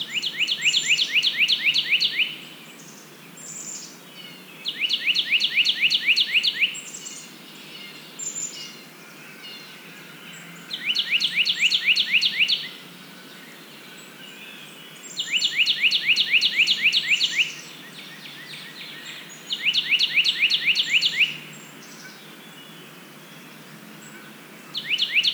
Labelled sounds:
Carolina Wren (Thryothorus ludovicianus)
- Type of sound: song